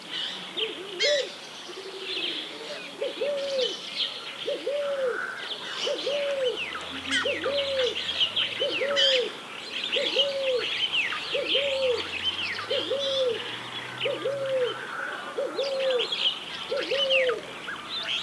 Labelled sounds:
Mourning Collared Dove (Streptopelia decipiens)
- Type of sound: call, song
- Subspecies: perspicillata
- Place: Kisongo, Arusha, Tanzania
- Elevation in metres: 1400
- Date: 2011-11-25 06:30
- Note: First stroke "normal" song and then singel hooting sound